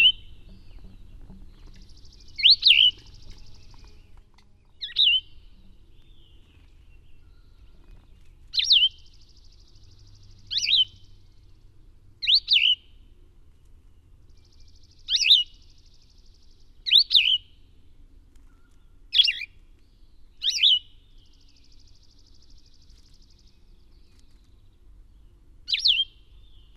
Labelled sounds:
Cassin's Vireo (Vireo cassinii)
- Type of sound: song